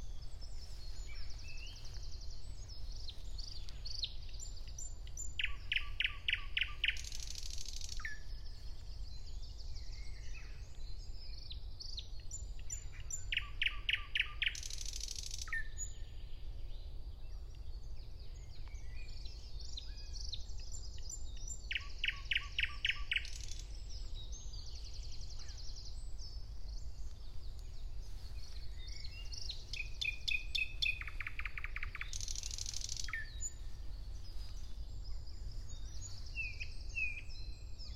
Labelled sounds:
Thrush Nightingale (Luscinia luscinia)
- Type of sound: song